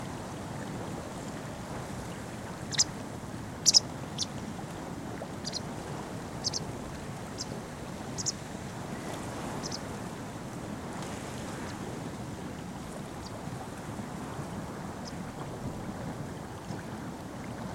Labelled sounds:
White Wagtail (Motacilla alba)
- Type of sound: flight call
- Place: Ireland (near Ballyvoge), Cork, County Cork, Ireland
- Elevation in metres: 50
- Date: 2021-08-08 07:00